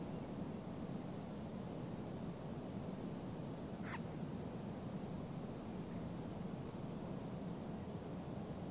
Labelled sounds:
Song Thrush (Turdus philomelos)
- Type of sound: nocturnal flight call
- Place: Derrynafinnia, County Cork, Ireland
- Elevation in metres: 0
- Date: 2022-10-15 04:30